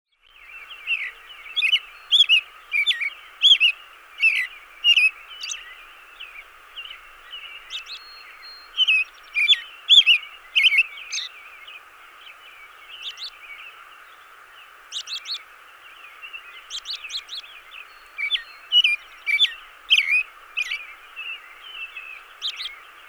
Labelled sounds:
American Robin (Turdus migratorius)
- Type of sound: call, song
- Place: Huntingdon Valley, PA, United States
- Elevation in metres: 50
- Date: 2013-04-18 05:46
- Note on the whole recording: dawn song from ground for first minute, then flew into nearby tree called, then resumed song